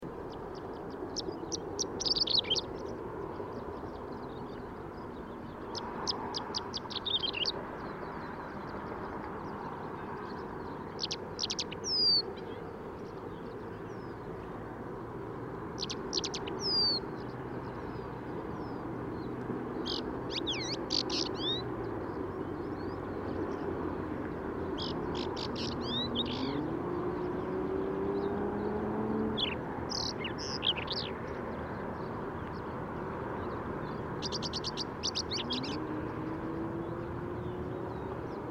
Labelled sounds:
Rufous-capped Lark (Calandrella eremica)
- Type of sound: song
- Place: شرمة, أبهــــا, منطقة عسير, Saudi Arabia
- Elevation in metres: 2500
- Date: 2022-08-18 19:00